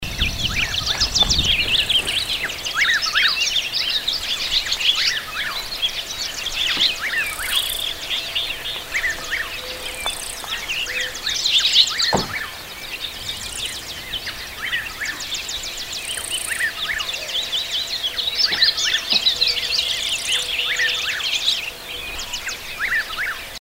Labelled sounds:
Chuck-will's-widow (Antrostomus carolinensis)
- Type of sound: song
- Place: Kerr Wildlife Management Area, Kerr County, Texas, United States
- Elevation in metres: 650
- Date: 2013-06-28 06:00
- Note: The birds were a bit drowned out by the morning chorus going on from the parking lot but by the time I moved away to try and get closer they had stopped singing so this was the best I could do